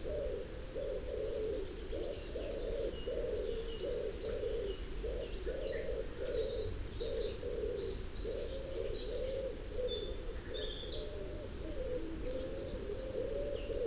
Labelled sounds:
Spotted Flycatcher (Muscicapa striata)
- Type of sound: call